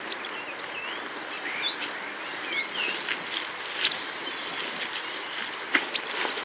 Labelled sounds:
Eastern Yellow Wagtail (Motacilla tschutschensis)
- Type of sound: call, flight call
- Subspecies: tschutschensis
- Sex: male
- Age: adult
- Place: Rogliano, Haute-Corse, Corse, France
- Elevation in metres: 0
- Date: 2019-04-13 07:00
- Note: If accepted this would become the first certain record of ssp tschutschensis for Europe (Adult male)